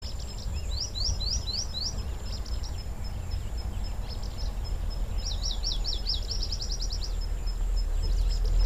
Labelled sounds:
Tropical Gnatcatcher (Polioptila plumbea)
- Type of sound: song
- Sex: male
- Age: adult
- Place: Tibau, Rio Grande do Norte, Brazil
- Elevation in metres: 50
- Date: 2018-03-01 05:19